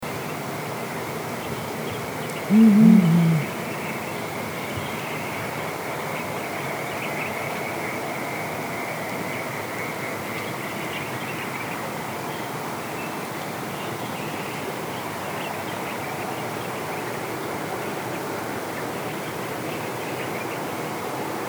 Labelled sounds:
Blakiston's Fish Owl (Bubo blakistoni)
- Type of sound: song
- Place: Nemuro, Hokkaido Prefecture, Japan
- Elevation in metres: 0
- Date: 2013-06-23 21:27
- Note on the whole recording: A pair of birds seen, one (or both?) calling sporadically. I am unwilling to share the exact site given the danger of disturbance. It was within 15km of the location on the map